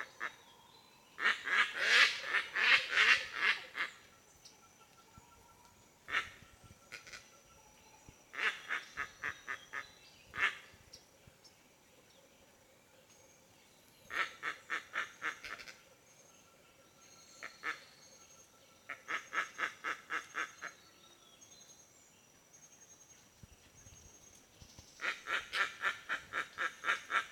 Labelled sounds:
White-thighed Hornbill (Bycanistes albotibialis)
- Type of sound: call